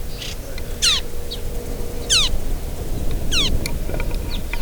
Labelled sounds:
American Cliff Swallow (Petrochelidon pyrrhonota)
- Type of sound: call, flight call
- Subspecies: melanogaster
- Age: adult
- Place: Topolobampo, Ahome, Sinaloa, Mexico
- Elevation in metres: 40
- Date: 2020-06-17 07:00